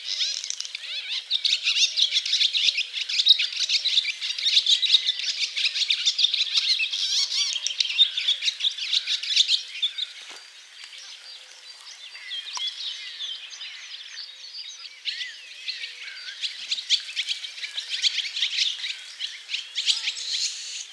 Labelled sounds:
Barn Swallow (Hirundo rustica)